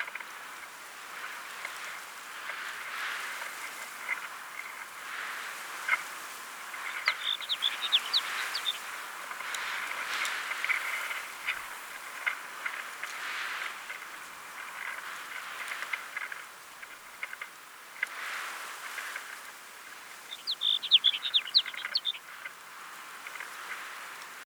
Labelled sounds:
Sagebrush Sparrow (Artemisiospiza nevadensis)
- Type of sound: song